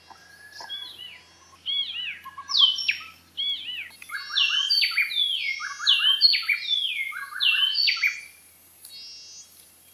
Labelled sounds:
Moustached Wren (Pheugopedius genibarbis)
- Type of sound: song
- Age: adult
- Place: Sinop, Mato Grosso, Rio azul, Brazil
- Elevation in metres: 320
- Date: 2022-09-23 15:25
- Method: in the hand